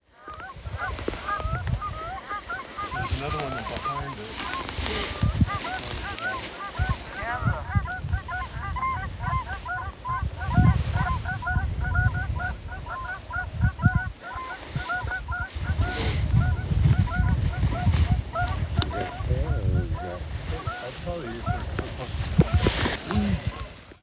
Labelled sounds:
Cackling Goose (Branta hutchinsii)
- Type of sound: flight call
- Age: adult
- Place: Coffee Dome, Kougarok Road, Nome Census Area, Alaska, United States
- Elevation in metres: 180
- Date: 2023-06-03 23:13
- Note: 2 individuals flying around and landing